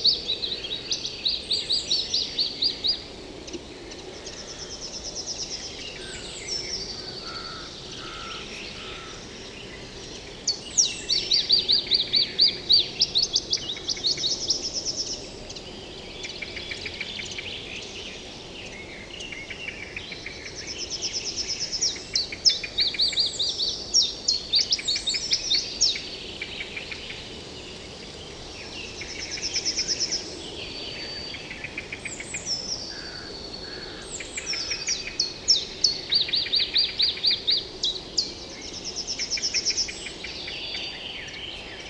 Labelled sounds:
Common Chiffchaff (Phylloscopus collybita)